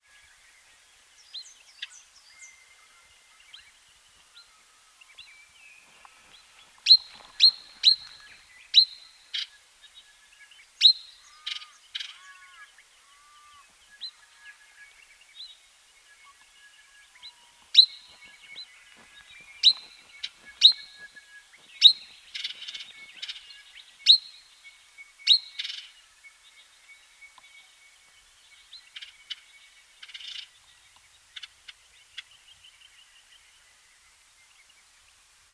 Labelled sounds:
Brown Treecreeper (Climacteris picumnus)
- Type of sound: call
- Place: Cunnamulla, Paroo Shire, Queensland, Australia
- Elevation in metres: 200
- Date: 2016-09-05 07:00